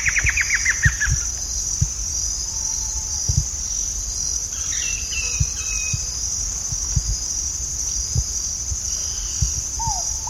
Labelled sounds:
Large-billed Antwren (Herpsilochmus longirostris)
- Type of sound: song